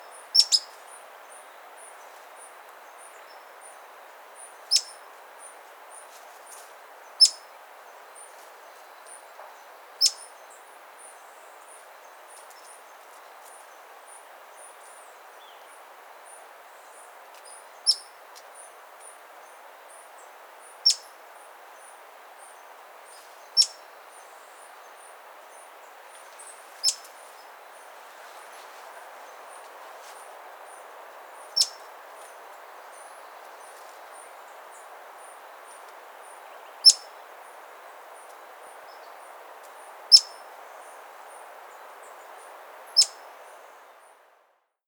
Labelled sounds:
Streak-headed Antbird (Drymophila striaticeps)
- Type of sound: call
- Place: Ibague, Tolima, Corregimiento de Juntas, Reserva Forestal El Palmar, Colombia
- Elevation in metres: 2600
- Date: 2020-08-23 10:00